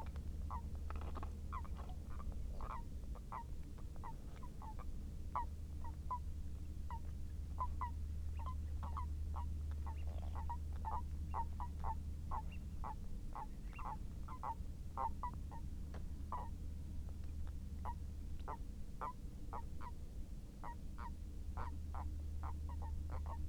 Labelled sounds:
Common Toad (Bufo bufo)
- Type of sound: advertisement call